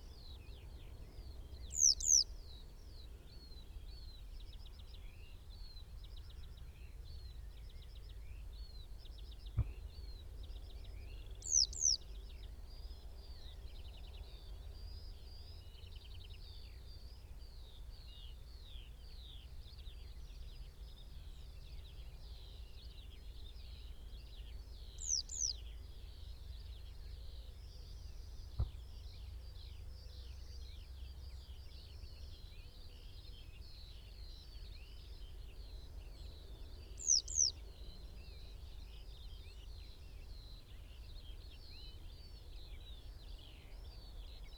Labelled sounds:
Western Yellow Wagtail (Motacilla flava)